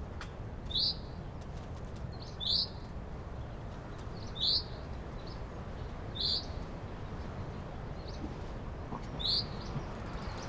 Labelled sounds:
Common Chaffinch (Fringilla coelebs)
- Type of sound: call